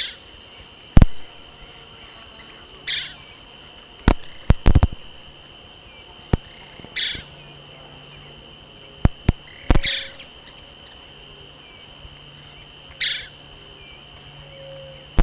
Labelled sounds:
Masked Yellowthroat (Geothlypis aequinoctialis)
- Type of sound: call